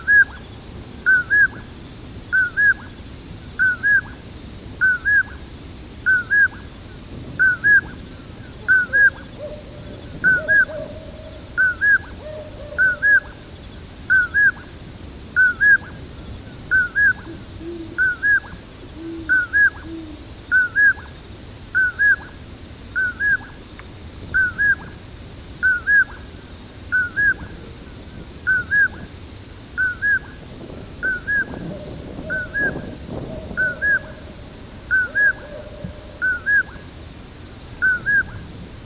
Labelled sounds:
Common Poorwill (Phalaenoptilus nuttallii)
- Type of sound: song